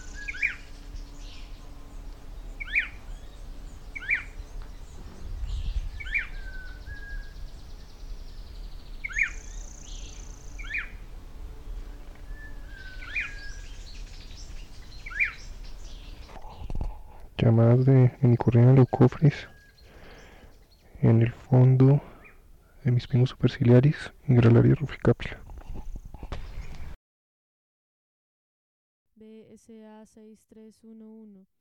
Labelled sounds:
Grey-breasted Wood Wren (Henicorhina leucophrys)